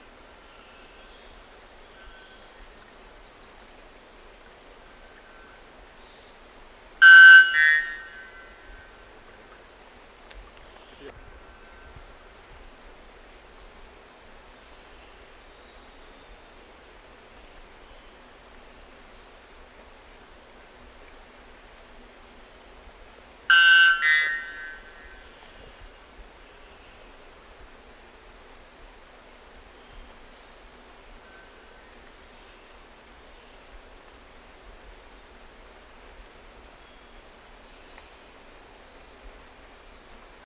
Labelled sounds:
Bearded Bellbird (Procnias averano)